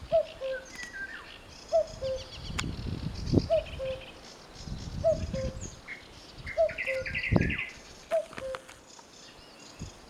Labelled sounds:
Common Cuckoo (Cuculus canorus)
- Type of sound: song